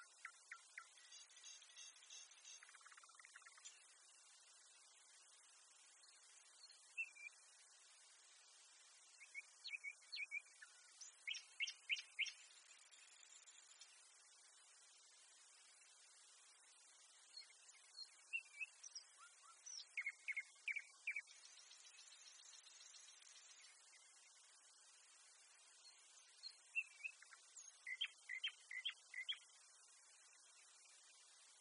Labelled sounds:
Thrush Nightingale (Luscinia luscinia)
- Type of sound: song